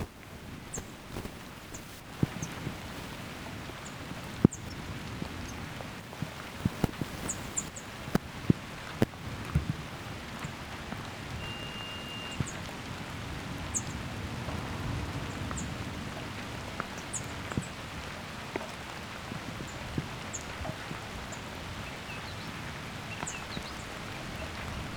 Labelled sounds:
Saffron-crowned Tanager (Tangara xanthocephala)
- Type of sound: call
- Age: adult
- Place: Below Alto Mayo mirador, San Martin, Peru
- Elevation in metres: 1700
- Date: 2022-11-14 09:00